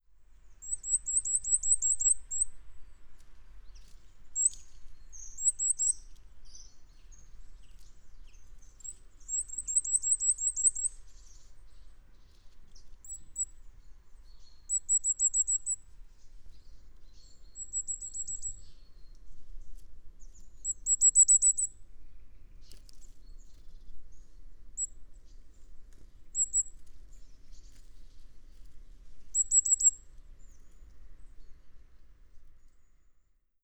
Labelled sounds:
Common Firecrest (Regulus ignicapilla)
- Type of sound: call
- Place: Gengenbach, Ortenaukreis, Baden-Württemberg, Germany
- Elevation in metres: 180
- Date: 2021-11-21 08:55